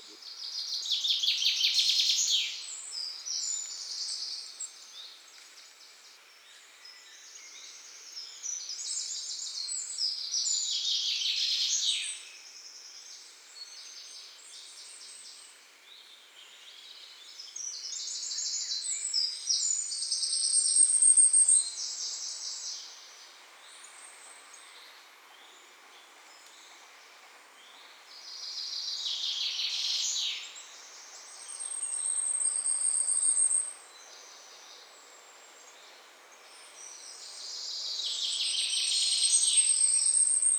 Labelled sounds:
Common Firecrest (Regulus ignicapilla)